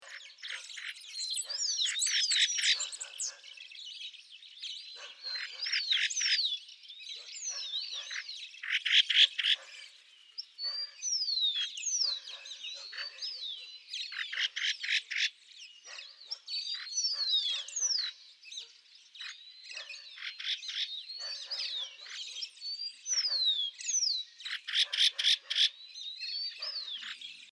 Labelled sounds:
Sooty Thrush (Turdus nigrescens)
- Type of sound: call
- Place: Mirador de Quetzales, km70 Cerro de la Muerte, San José, Costa Rica
- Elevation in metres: 2750
- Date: 2010-03-18 05:20